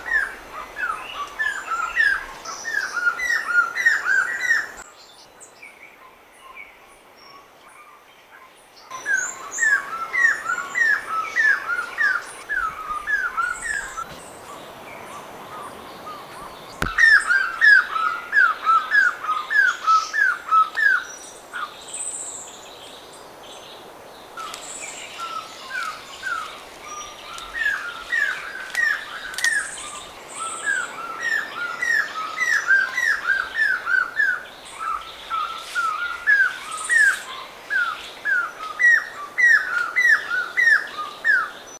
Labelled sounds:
Brown Mesite (Mesitornis unicolor)
- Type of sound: song